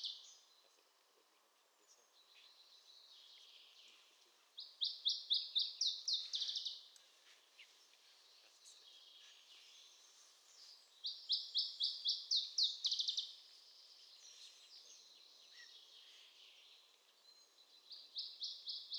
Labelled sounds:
Iberian Chiffchaff (Phylloscopus ibericus)
- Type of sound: song